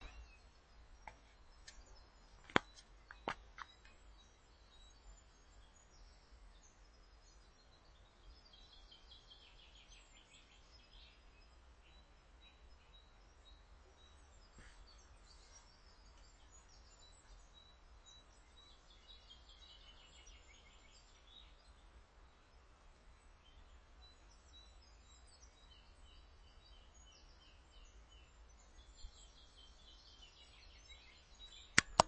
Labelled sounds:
Common Chaffinch (Fringilla coelebs)
- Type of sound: song
- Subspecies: coelebs
- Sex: male
- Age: adult
- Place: Gmina Kęty (near Kobiernice), Powiat bielski, Śląskie, Poland
- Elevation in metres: 280
- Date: 2021-03-30 17:27